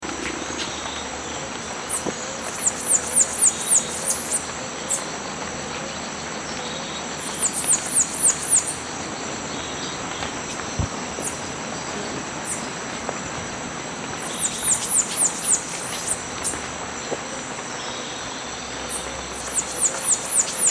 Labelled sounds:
Bananaquit (Coereba flaveola)
- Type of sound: song
- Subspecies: mexicana
- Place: La Selva, Sarapiqui, Heredia, Costa Rica
- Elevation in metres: 70
- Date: 2019-07-19 07:30